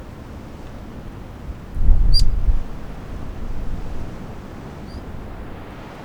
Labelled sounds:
Giant Hummingbird (Patagona gigas)
- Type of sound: call
- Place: Vichuquén, Curicó, Maule, Chile
- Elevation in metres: 50
- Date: 2019-11-18 14:30